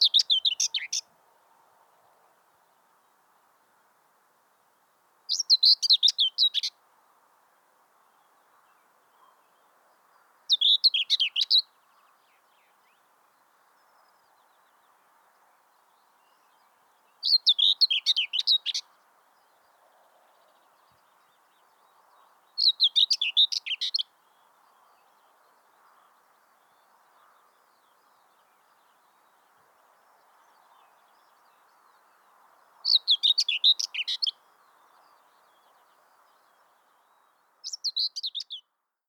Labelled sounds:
Common Whitethroat (Curruca communis)
- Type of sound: song